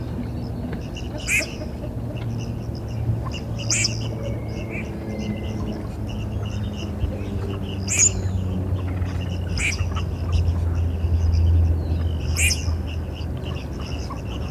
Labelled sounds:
Red-crested Pochard (Netta rufina)
- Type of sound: call
- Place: Lüscherz, Erlach, Bern, Switzerland
- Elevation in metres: 440
- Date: 2021-01-20 10:30